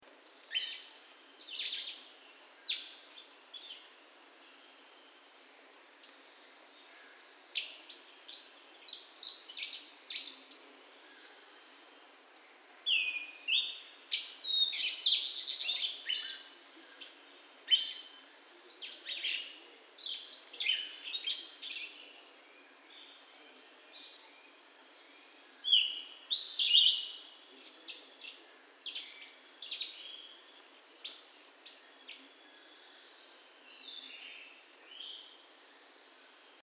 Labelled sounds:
Yellow-legged Thrush (Turdus flavipes)
- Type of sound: song
- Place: Reserva Biológica do Tinguá, Nova Iguaçu, RJ, Brazil
- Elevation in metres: 850
- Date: 2017-09-07 17:00